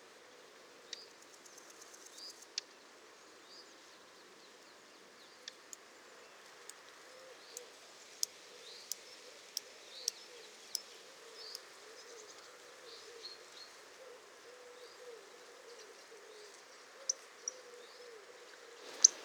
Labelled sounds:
Common Grasshopper Warbler (Locustella naevia)